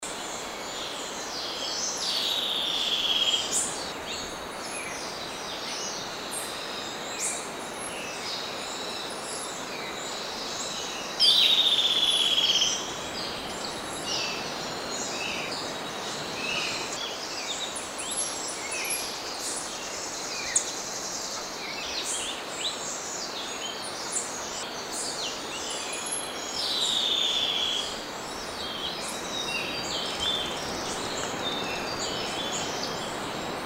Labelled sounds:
Streak-headed Woodcreeper (Lepidocolaptes souleyetii)
- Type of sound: song
- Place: El Pelicano Lodge, Perez Zeledon, Costa Rica
- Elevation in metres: 1200
- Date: 2012-07-08